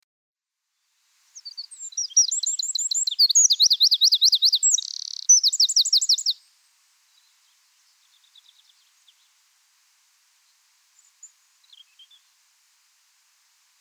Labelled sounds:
Eurasian Wren (Troglodytes troglodytes)
- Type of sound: song
- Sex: male
- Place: Sula, Møre og Romsdal, Norway
- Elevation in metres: 220
- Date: 2014-03-30 08:00